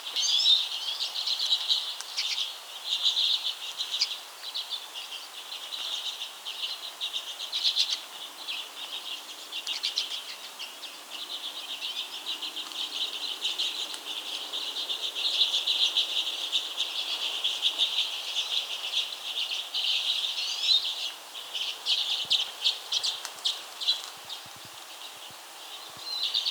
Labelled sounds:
Common Redpoll (Acanthis flammea)
- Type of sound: alarm call, call, flight call
- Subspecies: rostrata
- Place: Southern Region, Iceland
- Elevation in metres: 110
- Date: 2018-08-14 08:00